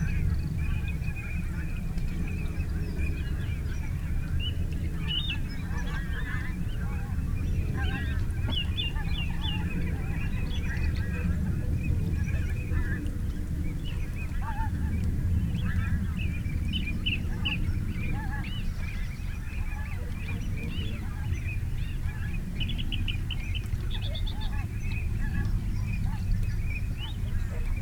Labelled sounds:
Song Thrush (Turdus philomelos)
- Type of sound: song